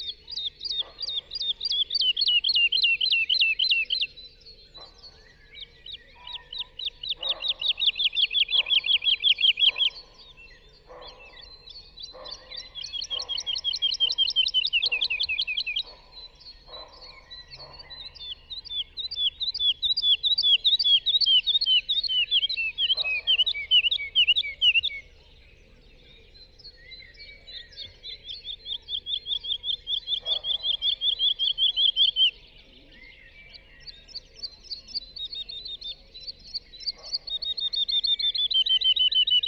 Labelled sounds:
Woodlark (Lullula arborea)
- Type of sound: song